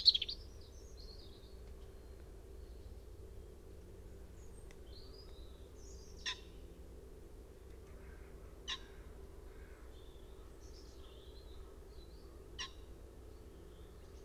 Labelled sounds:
European Robin (Erithacus rubecula)
- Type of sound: song